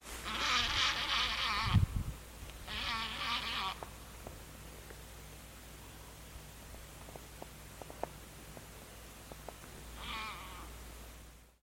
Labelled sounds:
Grey Heron (Ardea cinerea)
- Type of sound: alarm call, flight call
- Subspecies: cinerea
- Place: Kihelkonna Parish, Saare maakond, Estonia
- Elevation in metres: 0
- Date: 2017-01-24 12:00